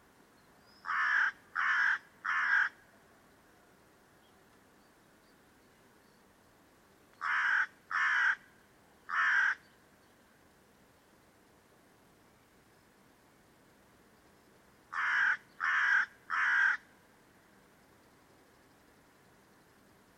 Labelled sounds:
Hooded Crow (Corvus cornix)
- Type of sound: call